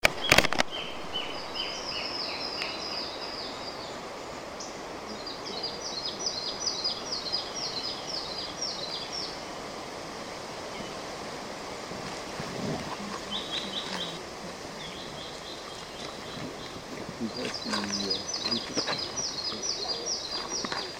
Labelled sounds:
Tropical Scrubwren (Sericornis beccarii)
- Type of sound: call
- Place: Iron Range National Park, QLD, Australia
- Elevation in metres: 90
- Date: 2018-10-02 08:30